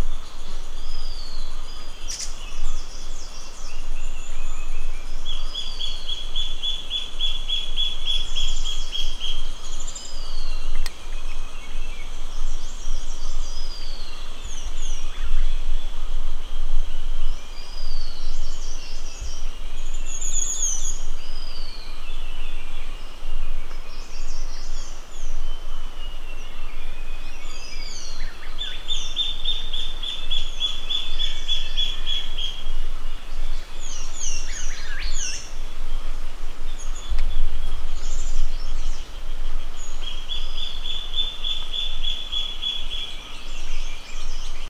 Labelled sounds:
Himalayan Cutia (Cutia nipalensis)
- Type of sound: song